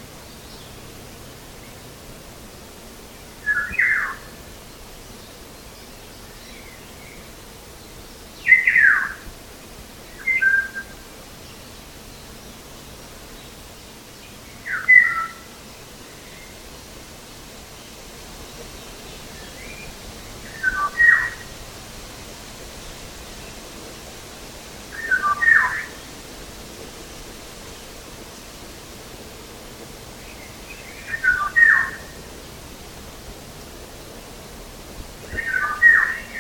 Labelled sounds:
Eurasian Golden Oriole (Oriolus oriolus)
- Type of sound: song